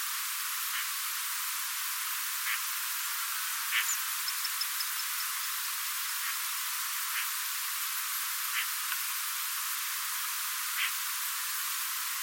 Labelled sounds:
Eurasian Magpie (Pica pica)
- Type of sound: call